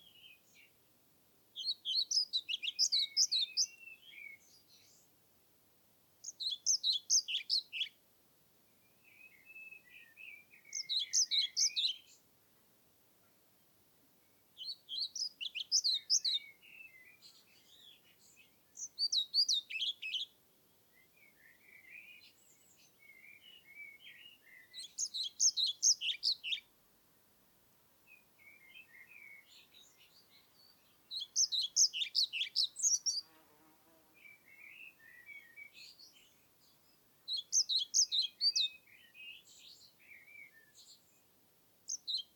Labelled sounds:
European Pied Flycatcher (Ficedula hypoleuca)
- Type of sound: song